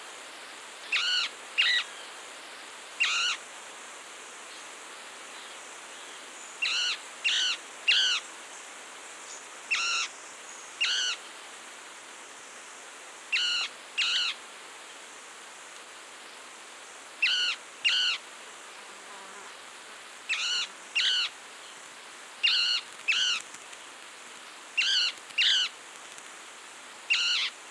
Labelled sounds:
Black-hooded Antwren (Formicivora erythronotos)
- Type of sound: call
- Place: Rio Mambucaba, Angra dos Reis, Rio de Janeiro, Brazil
- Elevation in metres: 20
- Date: 1997-06-10 10:25